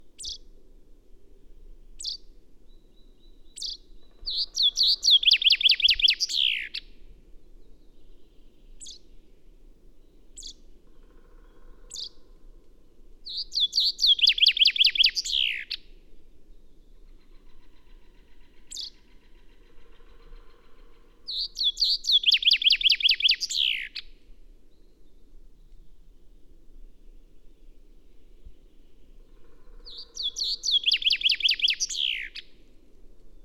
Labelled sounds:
Common Chaffinch (Fringilla coelebs)
- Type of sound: song
- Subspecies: coelebs
- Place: Dzhukey, Kazakhstan
- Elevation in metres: 398
- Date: 2011-05-08 06:46
- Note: imitation of Parus major